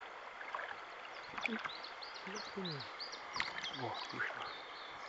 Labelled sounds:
Common Chiffchaff (Phylloscopus collybita)
- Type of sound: song
- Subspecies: fulvescens
- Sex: male
- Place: Bolshaja Kokshaga, Russian Federation
- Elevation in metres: 80
- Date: 2013-04-30 08:30